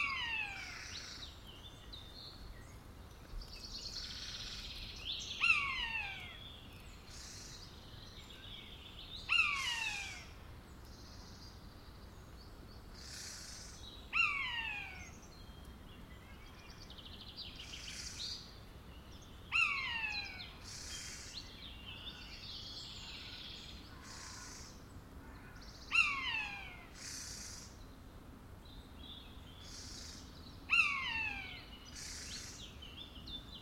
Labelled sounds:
Common Buzzard (Buteo buteo)
- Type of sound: call